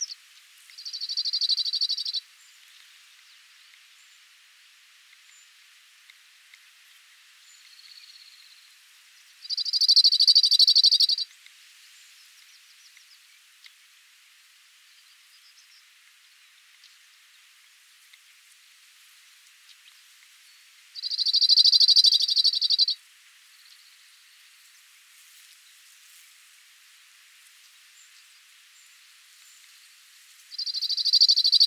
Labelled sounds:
Cirl Bunting (Emberiza cirlus)
- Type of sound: song